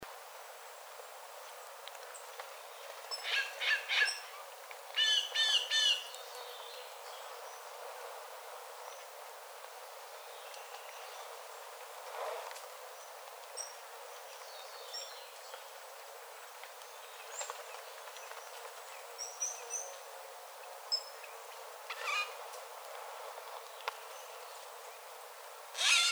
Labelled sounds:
Southern Mountain Cacique (Cacicus chrysonotus)
- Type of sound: call
- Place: Chihuana, Huancavelica dept., Peru
- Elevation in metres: 2900
- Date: 2010-07-28 09:00
- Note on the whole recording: Natural vocalizations from a group (3-4), probably disturbed by my presence, in humid temperate cloudforest with clearings. The ones I could see well looked black-winged